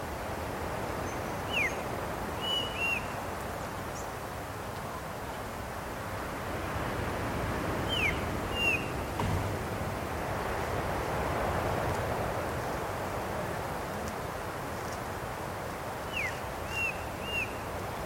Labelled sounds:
Dusky Robin (Melanodryas vittata)
- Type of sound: call
- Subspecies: vittata
- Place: Adventure Bay, Kingborough Council, Tasmania, Australia
- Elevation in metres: 0
- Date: 2019-09-08 10:30
- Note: Single bird calling in garden, allowed fairly close approach. Audio extracted from video taken with Sony A7iii camera